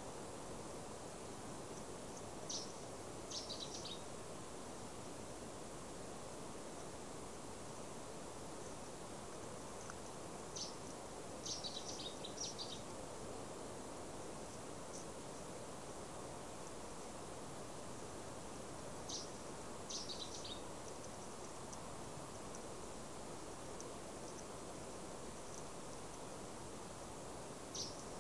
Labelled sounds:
Cetti's Warbler (Cettia cetti)
- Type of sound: song